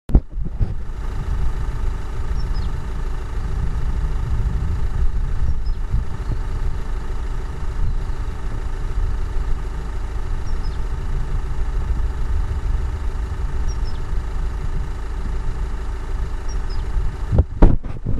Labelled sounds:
Great Tit (Parus major)
- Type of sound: call
- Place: complejo endorréico de las cabezas de san juan, sevilla, andalucía, Spain
- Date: 2014-04-12